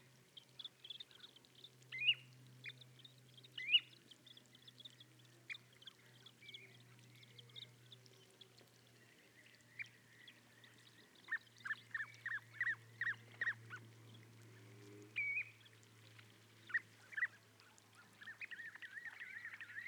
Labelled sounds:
Common Ringed Plover (Charadrius hiaticula)